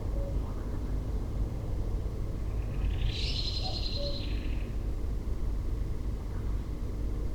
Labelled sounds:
Common Cuckoo (Cuculus canorus)
- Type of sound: song
- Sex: male
- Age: adult
- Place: Norwich, Norfolk, England, United Kingdom
- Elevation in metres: 10
- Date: 2021-05-28 02:45